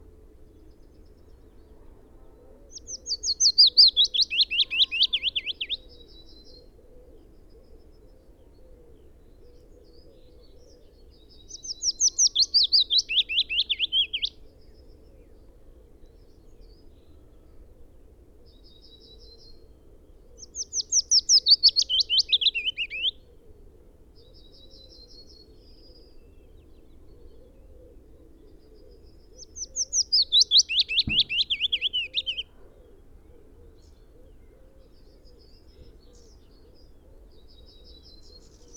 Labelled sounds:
Willow Warbler (Phylloscopus trochilus)
- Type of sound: song
- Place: Ryedale District (near West Lutton), North Yorkshire, England, United Kingdom
- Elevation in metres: 100
- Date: 2016-04-27 07:11